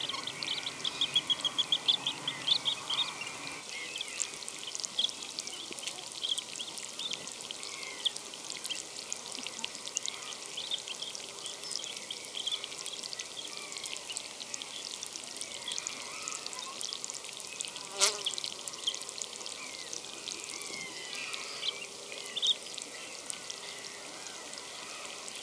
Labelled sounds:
Kentish Plover (Charadrius alexandrinus)
- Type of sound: begging call, call
- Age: juvenile
- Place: Dragey-Ronthon, Manche, Normandy, France
- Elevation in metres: 10
- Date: 2019-08-24 22:00